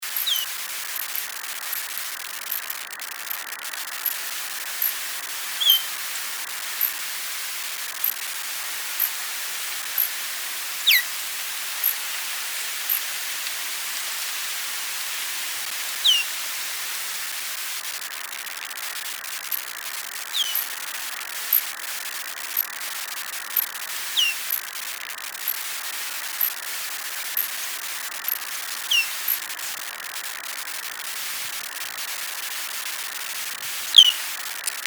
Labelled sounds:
Plumbeous Seedeater (Sporophila plumbea)
- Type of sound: call
- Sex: male
- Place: Cascavel, Ibicoara, Bahia, Brazil
- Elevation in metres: 1100
- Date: 1998-03-01 12:01
- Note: savanna with scattered trees (cerrado campo sujo) - single male on top of low tree